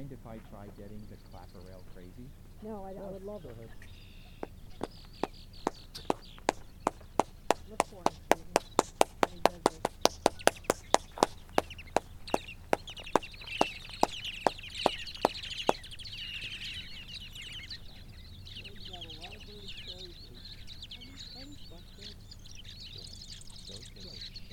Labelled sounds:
Short-billed Dowitcher (Limnodromus griseus)
- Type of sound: call